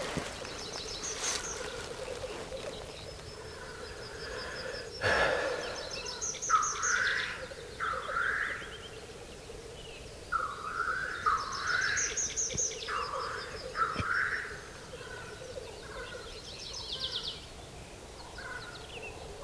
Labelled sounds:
Black Grouse (Lyrurus tetrix)
- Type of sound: song